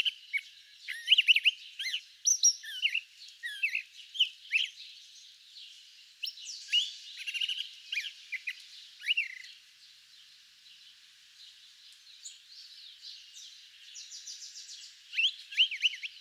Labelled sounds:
Curve-billed Thrasher (Toxostoma curvirostre)
- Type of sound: song